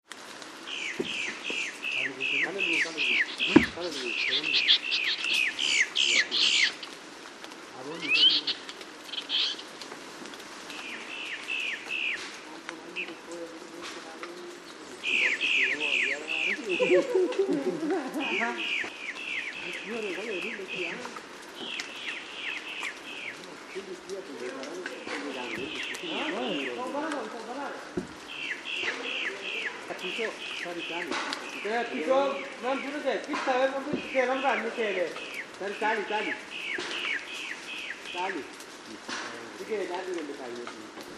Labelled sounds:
Hooded Cuckooshrike (Coracina longicauda)
- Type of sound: call
- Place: Baliem Valley, Snow Mountains, Papua, Indonesia
- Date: 2009-07-18